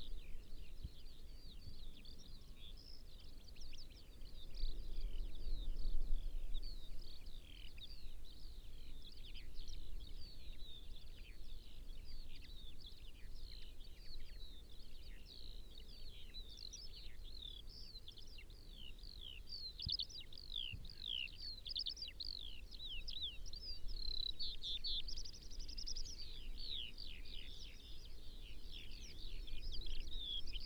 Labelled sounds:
Eurasian Skylark (Alauda arvensis)